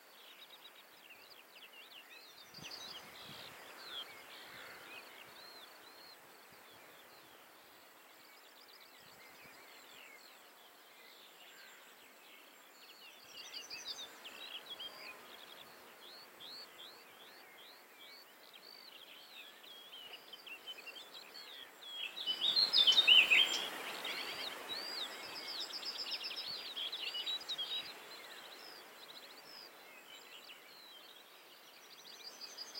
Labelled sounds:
Eurasian Skylark (Alauda arvensis)
- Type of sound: song